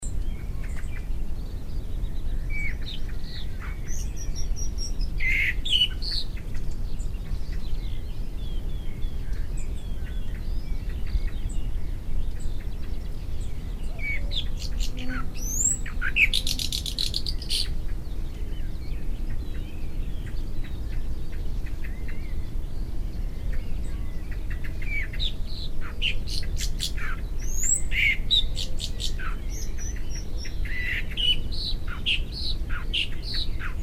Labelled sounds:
Thrush Nightingale (Luscinia luscinia)
- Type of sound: song
- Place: Rørmose. Roskilde, Denmark
- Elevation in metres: 1
- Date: 2004-06-13